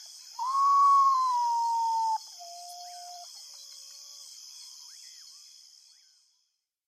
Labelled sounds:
Common Potoo (Nyctibius griseus)
- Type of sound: song
- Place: 'Snipe Spot', Cachoeiras de Macacu, RJ, Brazil
- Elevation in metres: 30
- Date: 2015-09-19 19:00